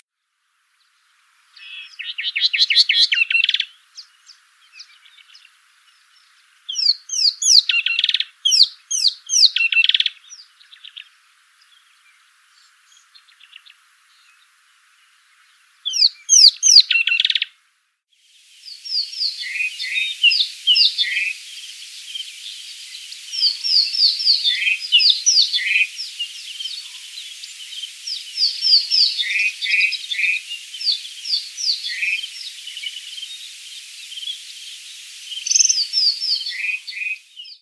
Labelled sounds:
Rattling Cisticola (Cisticola chiniana)
- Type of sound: call